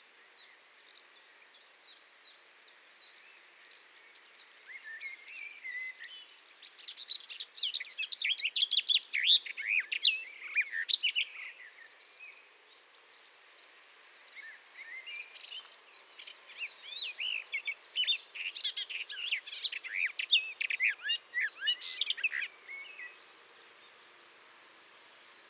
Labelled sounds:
Garden Warbler (Sylvia borin)
- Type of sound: song